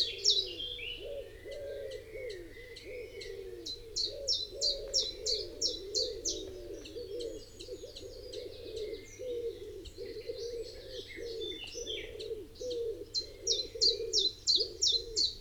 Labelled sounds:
Common Chiffchaff (Phylloscopus collybita)
- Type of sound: song